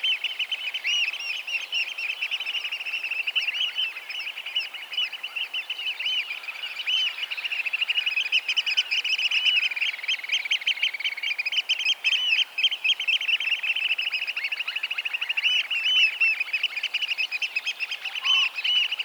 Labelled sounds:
Eurasian Oystercatcher (Haematopus ostralegus)